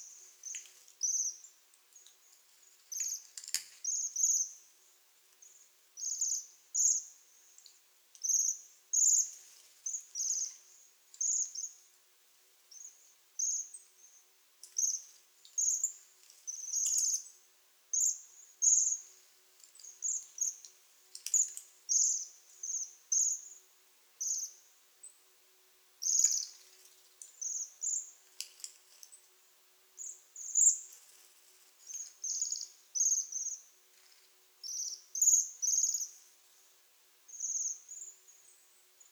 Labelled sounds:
Bohemian Waxwing (Bombycilla garrulus)
- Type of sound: song